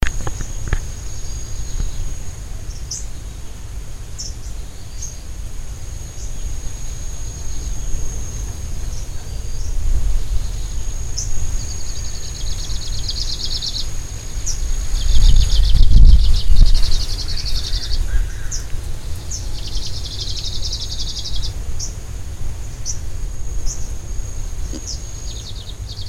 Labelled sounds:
Arctic Warbler (Phylloscopus borealis)
- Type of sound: call, song
- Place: Hanoi, Vietnam
- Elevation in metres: 20
- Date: 2015-04-27 11:30
- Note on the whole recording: several passage migrants